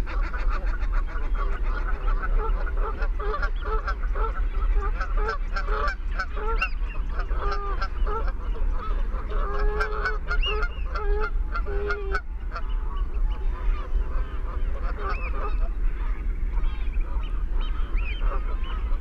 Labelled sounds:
Canada Goose (Branta canadensis)
- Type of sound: call